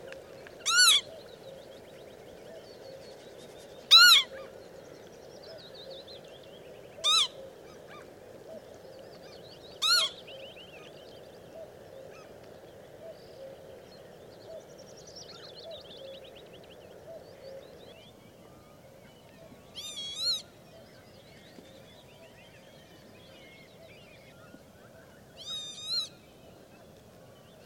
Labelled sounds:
Northern Lapwing (Vanellus vanellus)
- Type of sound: call, flight call
- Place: TISNES, TROMSOE, Norway
- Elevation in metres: 0
- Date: 2013-06-09 06:00